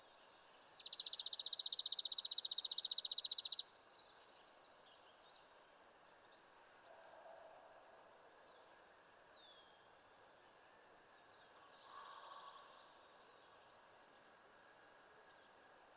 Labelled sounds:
Chipping Sparrow (Spizella passerina)
- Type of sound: song
- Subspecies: mexicana
- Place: Parque Estatal Sierra Morelos, Toluca de Lerdo, Toluca, Estado de México, Mexico
- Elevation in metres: 2700
- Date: 2022-07-12 07:16